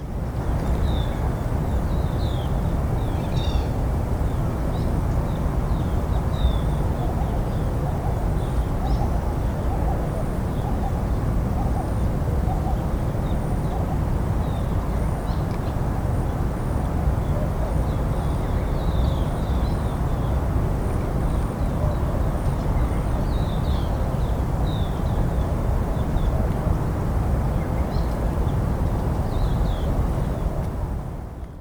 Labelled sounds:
Northern Yellow White-eye (Zosterops senegalensis)
- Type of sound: call
- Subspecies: senegalensis
- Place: Forêt de Bängr-Weoogo, Ouagadougou, Burkina Faso
- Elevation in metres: 300
- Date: 2013-03-17 07:45